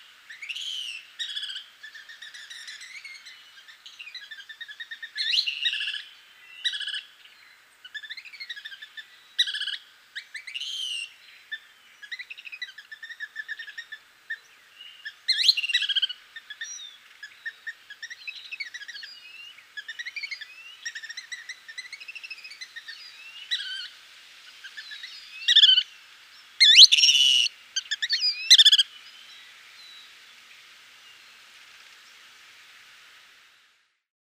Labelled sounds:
Thick-billed Kingbird (Tyrannus crassirostris)
- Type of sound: call